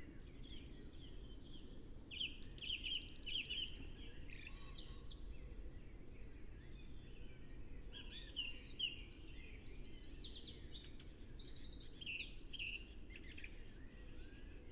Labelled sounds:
Eurasian Blue Tit (Cyanistes caeruleus)
- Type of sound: song